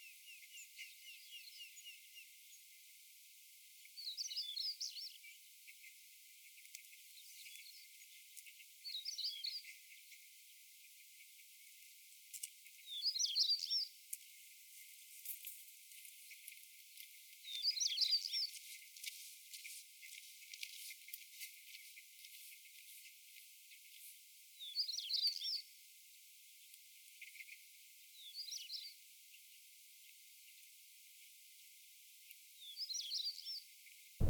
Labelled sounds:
Stejneger's Stonechat (Saxicola stejnegeri)
- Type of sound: song
- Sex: male
- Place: Yasnoye, gorod Artem, Primorskiy kray, Russian Federation
- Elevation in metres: 20
- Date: 2015-04-21 05:30